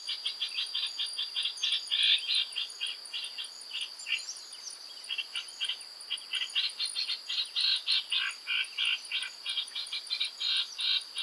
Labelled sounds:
Streak-eared Bulbul (Pycnonotus conradi)
- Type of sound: call
- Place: Khok Saath, Vientiane Prefecture, Laos
- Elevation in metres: 170
- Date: 2020-05-22 07:30